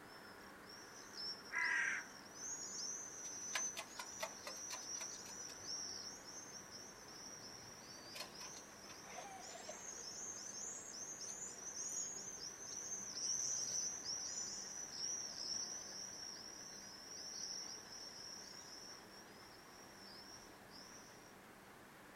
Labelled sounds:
Hooded Crow (Corvus cornix)
- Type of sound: call